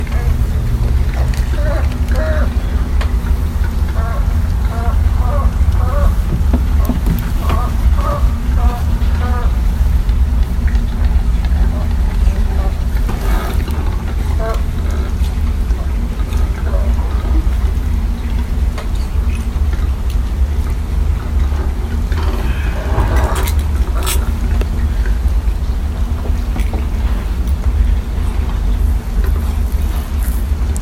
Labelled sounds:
Double-crested Cormorant (Nannopterum auritum)
- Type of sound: call
- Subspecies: auritus
- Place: Westerly Marina, Ossining, New York, United States
- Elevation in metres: 0
- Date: 2020-09-15 17:45
- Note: Fewer cormorants here than before, but still quite a number. Some calls from the group, but most are from a cormorant chasing a smaller bird of unknown species. Recorded from a boat tied up at the dock